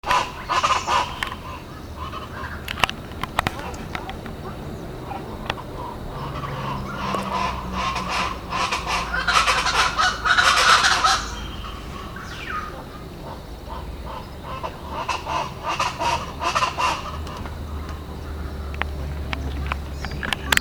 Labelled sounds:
Speckled Chachalaca (Ortalis guttata)
- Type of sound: call
- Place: Buenavista, Villavicencio, Meta, Colombia
- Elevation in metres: 1200
- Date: 2013-12-05 06:00